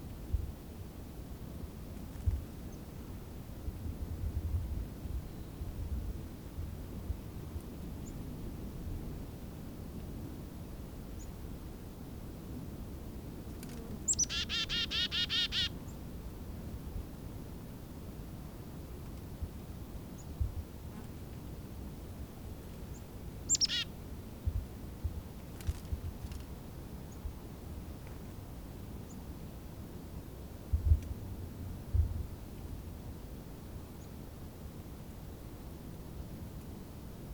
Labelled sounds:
Black-capped Chickadee (Poecile atricapillus)
- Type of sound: call